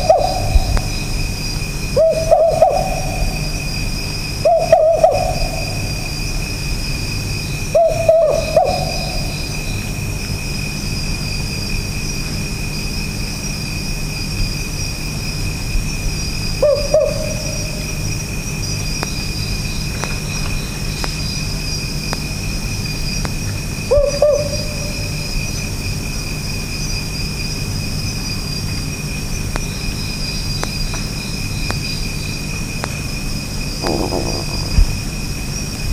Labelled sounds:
Timor Boobook (Ninox fusca)
- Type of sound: song